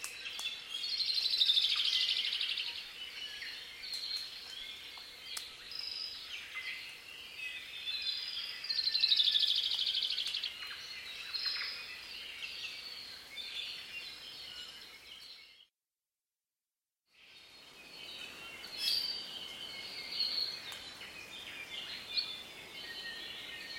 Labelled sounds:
Hawaii Creeper (Loxops mana)